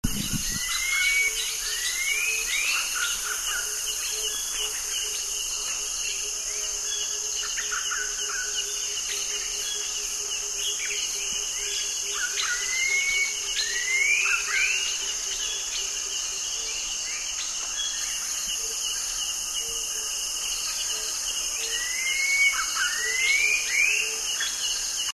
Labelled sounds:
Fraser's Rufous Thrush (Stizorhina fraseri)
- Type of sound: song
- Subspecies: vulpina
- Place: Mabira Forest, Uganda
- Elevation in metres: 1285
- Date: 2015-09-05 08:56